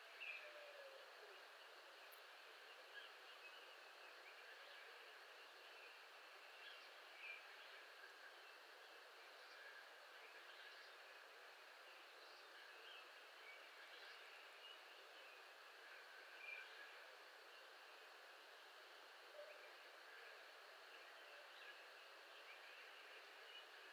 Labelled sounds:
Vermilion Flycatcher (Pyrocephalus obscurus)
- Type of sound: dawn song